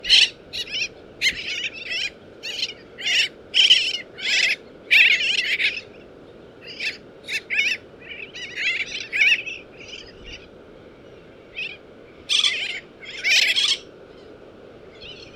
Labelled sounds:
Sooty Tern (Onychoprion fuscatus)
- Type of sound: flight call
- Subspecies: oahuensis
- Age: adult
- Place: Hikueru, Îles Tuamotu, Îles Tuamotu-Gambier, France
- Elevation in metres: -150
- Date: 2021-01-25 16:00